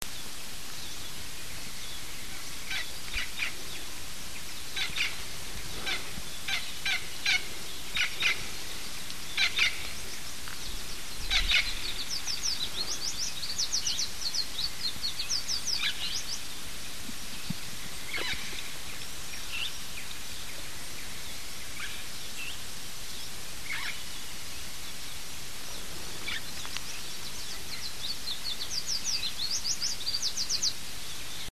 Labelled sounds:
Scaly-naped Amazon (Amazona mercenarius)
- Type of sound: flight call
- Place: Lepipuerto, Serrania de los Yariguies, Colombia
- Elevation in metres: 2900